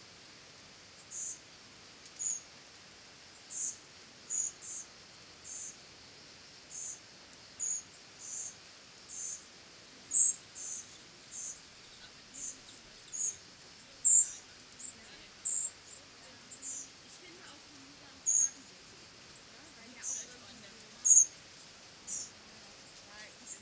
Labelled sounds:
Mediterranean Flycatcher (Muscicapa tyrrhenica)
- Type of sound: call